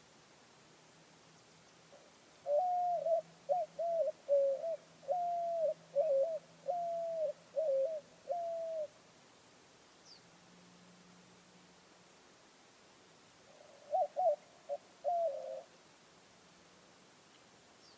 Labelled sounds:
White-winged Dove (Zenaida asiatica)
- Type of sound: song